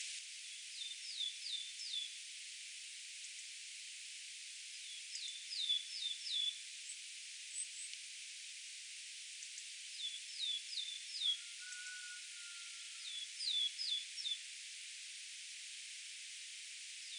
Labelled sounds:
Willow Tit (Poecile montanus)
- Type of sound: song
- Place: Siebentischwald, Augsburg, Bavarian Swabia, Bavaria(katta 1), Germany
- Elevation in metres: 500
- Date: 2016-02-11 10:00